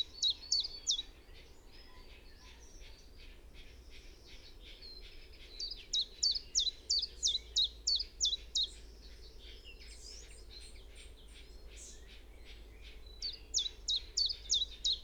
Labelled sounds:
Common Chiffchaff (Phylloscopus collybita)
- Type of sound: song